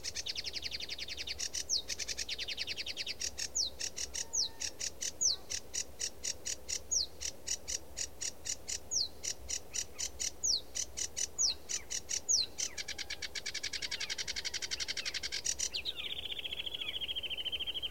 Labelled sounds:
Sedge Warbler (Acrocephalus schoenobaenus)
- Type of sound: song